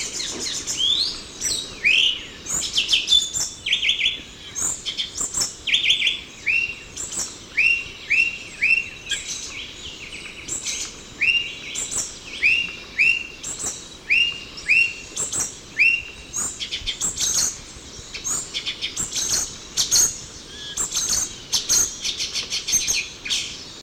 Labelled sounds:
Ochre-breasted Tanager (Chlorothraupis stolzmanni)
- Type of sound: dawn song